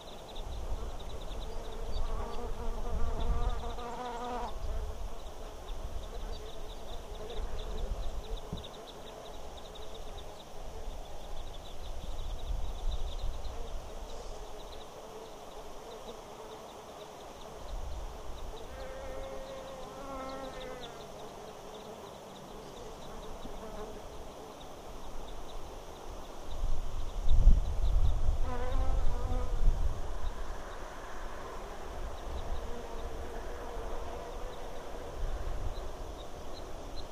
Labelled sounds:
Red Crossbill (Loxia curvirostra)